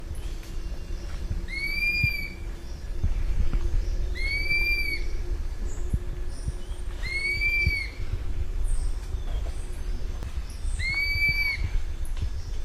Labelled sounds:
Dusky-capped Flycatcher (Myiarchus tuberculifer)
- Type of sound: call
- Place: Morro de Calzada, San Martin, Peru
- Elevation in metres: 1000
- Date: 2006-09-28 09:30